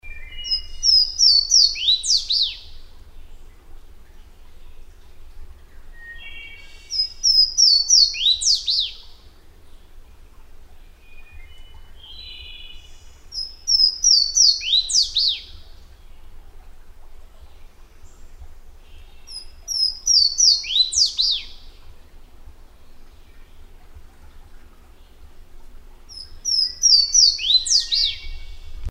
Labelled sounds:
Swainson's Warbler (Limnothlypis swainsonii)
- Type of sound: song
- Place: Schoolhouse Gap Trail, Great Smoky Mountains National Park, Tennessee, United States
- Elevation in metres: 500
- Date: 2011-06-29